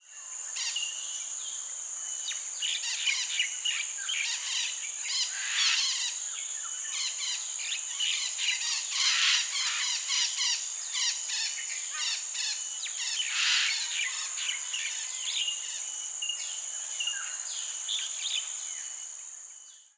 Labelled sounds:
Long-tailed Parakeet (Psittacula longicauda)
- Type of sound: call, flight call
- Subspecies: longicauda
- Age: juvenile
- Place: Mount Pleasant, Singapore
- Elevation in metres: 30
- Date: 2021-07-15 08:00